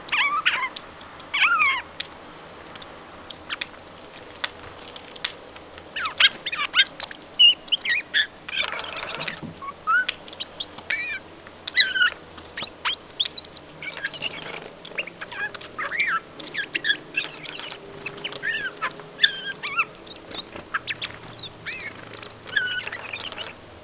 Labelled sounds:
Siberian Jay (Perisoreus infaustus)
- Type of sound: subsong
- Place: Nipfjället, Dalarna, Sweden
- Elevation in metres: 900
- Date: 2016-03-13 12:00
- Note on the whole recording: Mimicking Fieldfare (Turdus pilaris), Yellow wagtail (Motacilla flava). *(manually measured)